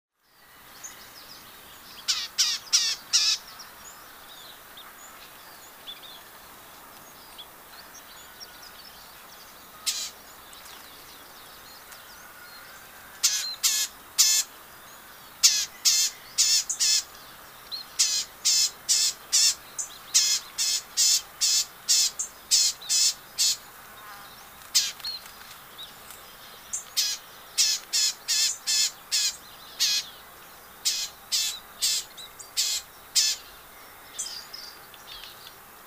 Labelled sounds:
Bell's Vireo (Vireo bellii)
- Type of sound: call
- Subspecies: pusillus
- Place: Tijuana River Valley Regional Park Community Garden, San Diego County, California, United States
- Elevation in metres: 10
- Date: 2019-08-06 07:48